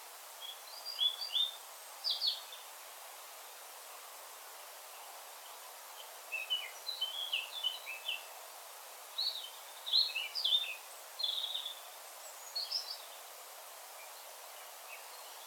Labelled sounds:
European Robin (Erithacus rubecula)
- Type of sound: song